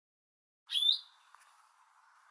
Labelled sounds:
Sombre Greenbul (Andropadus importunus)
- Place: Kirstenbosch National Botanical Garden, City of Cape Town (near Cape Town), City of Cape Town Metropolitan Municipality, Western Cape, South Africa
- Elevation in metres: 130
- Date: 2023-12-19 15:30